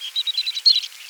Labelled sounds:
Little Stint (Calidris minuta)
- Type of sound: call
- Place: Nordfriesland (near Tönning), Schleswig-Holstein, Germany
- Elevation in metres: 0
- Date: 2023-08-20 20:30
- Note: calls out of a mixed wader flock, feeding Little stints Calidris minuta in focus